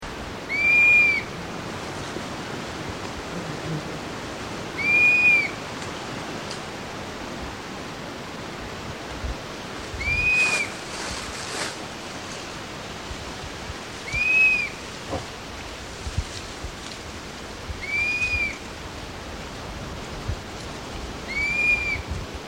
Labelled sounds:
Dusky-capped Flycatcher (Myiarchus tuberculifer)
- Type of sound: call
- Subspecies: tuberculifer
- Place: Buena Vista, Santa Cruz, Bolivia
- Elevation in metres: 325
- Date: 1999-08-26 10:26
- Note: After playback. On the grounds of Robin Clark's Hotel Flora y Fauna